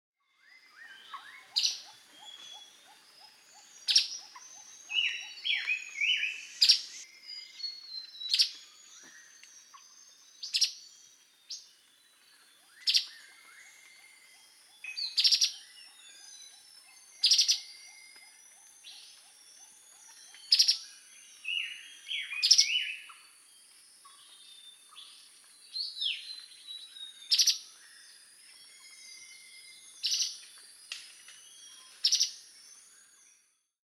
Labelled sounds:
Streaked Spiderhunter (Arachnothera magna)
- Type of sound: call
- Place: Telecom loop. Fraser's Hill (Bukit Fraser), Pahang, Malaysia
- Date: 2014-05-25 07:00